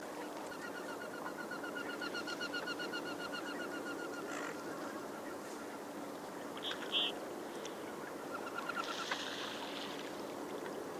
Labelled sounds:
Common Goldeneye (Bucephala clangula)
- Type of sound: call
- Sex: male
- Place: Huizerpier, Huizen, Netherlands
- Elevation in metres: 0
- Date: 2007-12-08 10:00
- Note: Male flying and landing on water during display; display call of different male